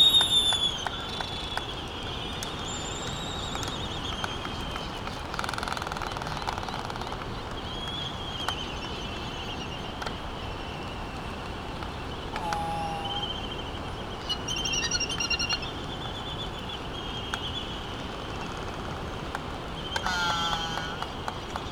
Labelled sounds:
Laysan Albatross (Phoebastria immutabilis)
- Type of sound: display